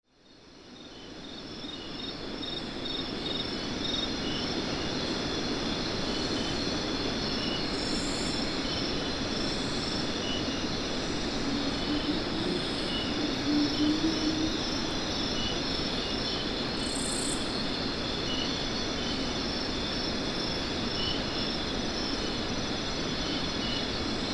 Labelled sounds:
Nocturnal Curassow (Nothocrax urumutum)
- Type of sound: song
- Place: Nuevo Mundo, Resguardo Indígena Jardín de la Sierra, Orito, Putumayo, Colombia
- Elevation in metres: 900
- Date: 2016-07-31 00:30
- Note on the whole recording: Distant into the forest, heard previous night as well